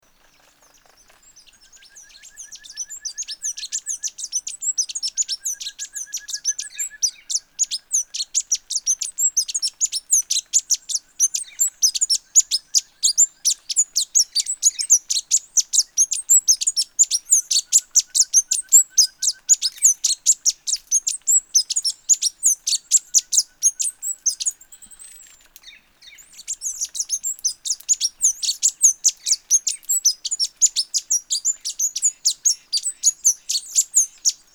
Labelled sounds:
Plushcap (Catamblyrhynchus diadema)
- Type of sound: song
- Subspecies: diadema
- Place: Gualaquiza-Sigsig Road, east of Chiguinda, Morona-Santiago, Ecuador
- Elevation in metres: 2900
- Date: 2011-08-17 09:00
- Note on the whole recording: response to playback from one of a pair. Picture by Roger Ahlman: